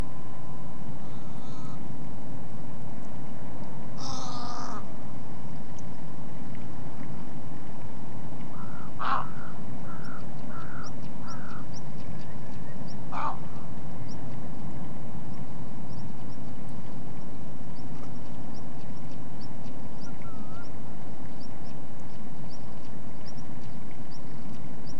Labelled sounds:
Little Egret (Egretta garzetta)
- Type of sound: flight call
- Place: Ballyvoge, Cork, County Cork, Ireland
- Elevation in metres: 50
- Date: 2021-10-29 07:30